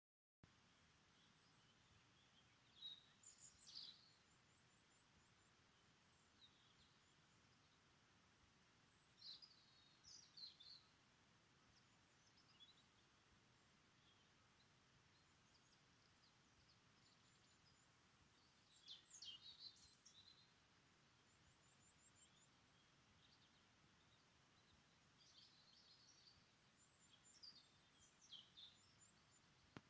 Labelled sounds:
European Robin (Erithacus rubecula)
- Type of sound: song
- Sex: male
- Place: Talla (Pontenano), Provincia di Arezzo, Toscana, Italy
- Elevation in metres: 800
- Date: 2021-02-23 16:00